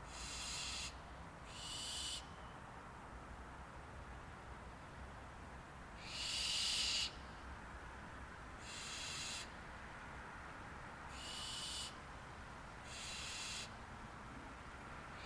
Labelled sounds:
Western Barn Owl (Tyto alba)